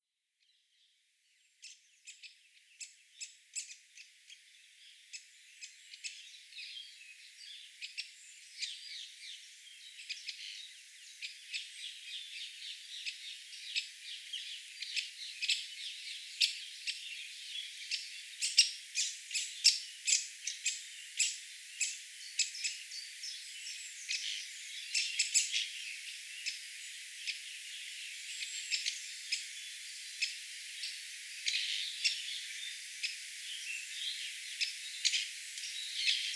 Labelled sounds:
Great Spotted Woodpecker (Dendrocopos major)
- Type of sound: begging call, call
- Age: juvenile
- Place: Ganshoren, Bruxelles, Belgium
- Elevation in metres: 30
- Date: 2018-06-09 09:30